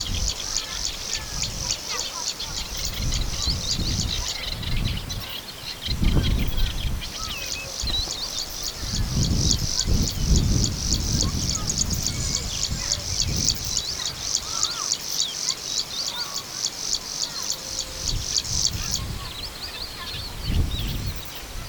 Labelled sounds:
Delicate Prinia (Prinia lepida)
- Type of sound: song
- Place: Bahçe, Karataş, Adana Province, Turkey
- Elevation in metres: 10
- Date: 2010-04-12 10:00
- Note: Filtering : High pass 1000 hz (Audacity) Amplification (Audacity)